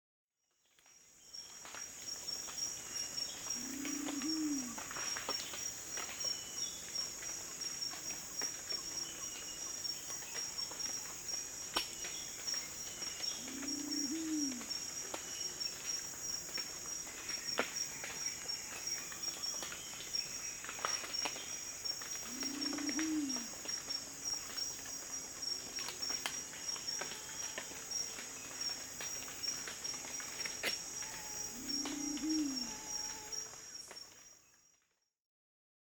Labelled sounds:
Green Imperial Pigeon (Ducula aenea)
- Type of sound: call
- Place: Lower Kinabatangan River, Sabah, Borneo, Malaysia
- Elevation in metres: 10
- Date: 2011-10-12 08:00